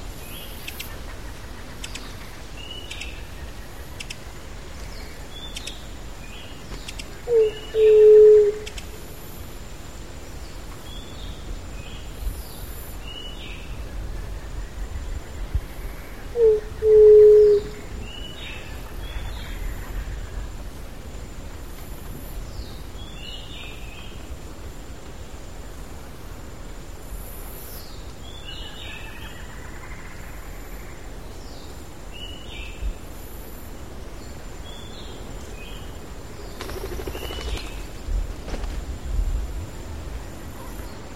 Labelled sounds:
White-tipped Dove (Leptotila verreauxi)
- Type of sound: song